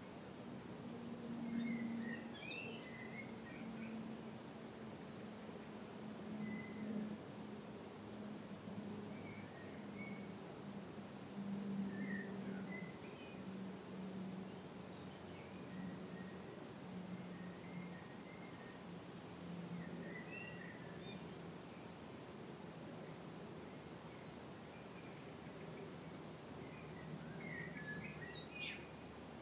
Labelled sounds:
Eurasian Golden Oriole (Oriolus oriolus)
- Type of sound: song